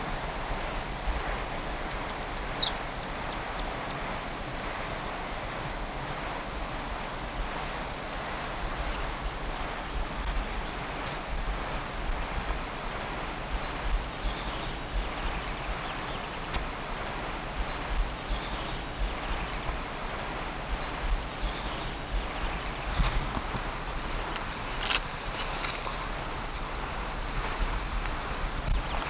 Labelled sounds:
Boulder Finch (Idiopsar brachyurus)
- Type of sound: call